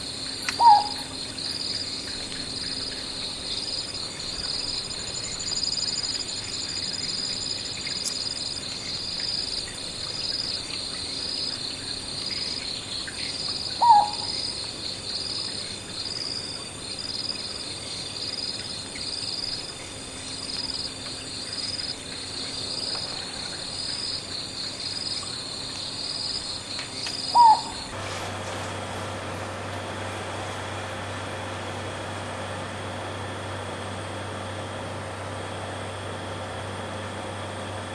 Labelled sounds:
Collared Scops Owl (Otus lettia)
- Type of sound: call
- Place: Clearwater Sanctuary, Ipoh, Kinta, Perak, Malaysia
- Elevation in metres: 30
- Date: 2013-08-31 20:30
- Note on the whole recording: There are still some range issues to work out here as this is clearly not Sunda Scops Owl but range map for Collared stops up in Thailand, Konig shows the same